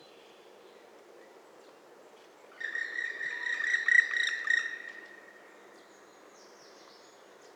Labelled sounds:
Black Woodpecker (Dryocopus martius)
- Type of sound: flight call
- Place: Grande-Rivière Château, Jura, Bourgogne-Franche-Comté, France
- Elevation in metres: 1100
- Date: 2021-03-31 07:30